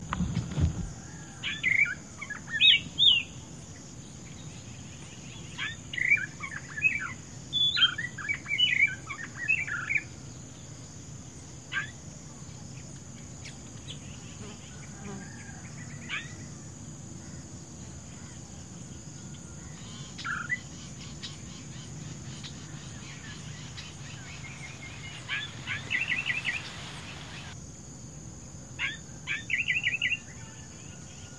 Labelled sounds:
Spotted Palm Thrush (Cichladusa guttata)
- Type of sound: song
- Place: Mazimbu, Morogoro, Tanzania
- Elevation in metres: 450
- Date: 2011-12-06 08:00
- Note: unknown background spp